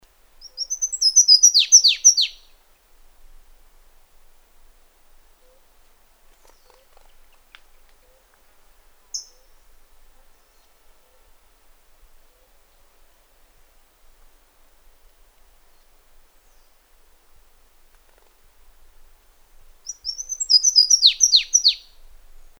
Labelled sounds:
Flavescent Warbler (Myiothlypis flaveola)
- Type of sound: canto
- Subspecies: flaveola
- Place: Área 6 - Consultoria Terracal, Guadalupe-PI, Piauí, Brazil
- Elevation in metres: 155
- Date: 2015-03-18 07:50